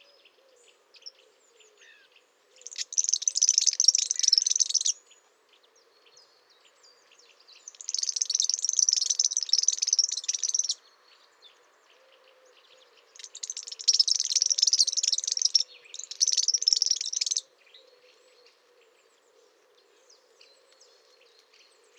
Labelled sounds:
Common Grasshopper Warbler (Locustella naevia)
- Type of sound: subsong